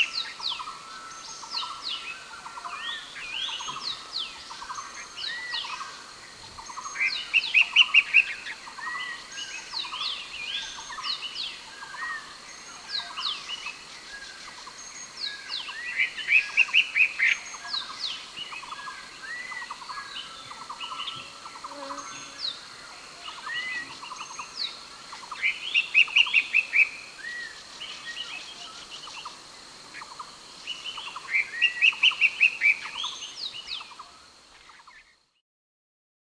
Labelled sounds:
Flavescent Bulbul (Pycnonotus flavescens)
- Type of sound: song